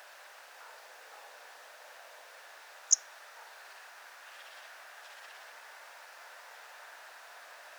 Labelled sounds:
Corn Bunting (Emberiza calandra)
- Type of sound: flight call, nocturnal flight call
- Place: Aljarafe (near Sanlúcar la Mayor), Sevilla, Andalucía, Spain
- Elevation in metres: 140
- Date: 2023-05-22 04:00
- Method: in the hand